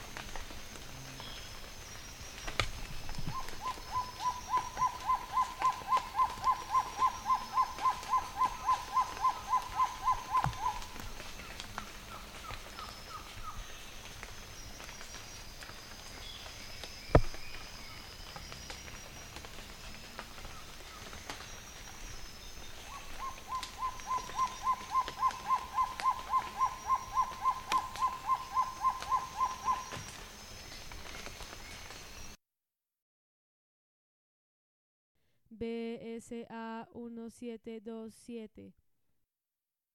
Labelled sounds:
Green-backed Trogon (Trogon viridis)